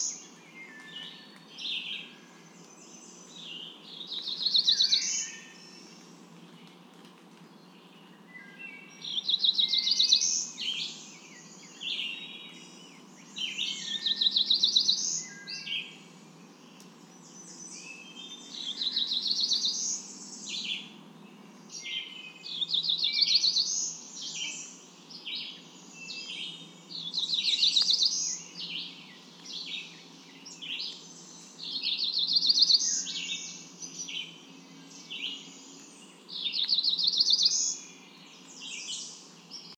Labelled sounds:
Cerulean Warbler (Setophaga cerulea)
- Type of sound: song